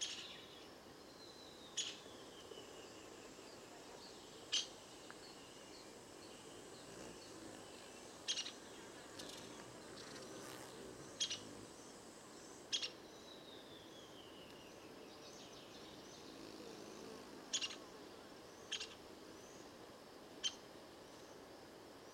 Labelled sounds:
Ladder-backed Woodpecker (Dryobates scalaris)
- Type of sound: call